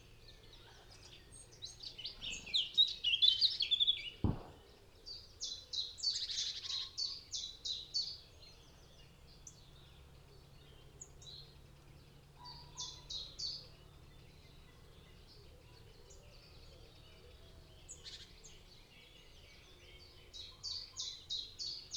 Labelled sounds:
Common Chiffchaff (Phylloscopus collybita)
- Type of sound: song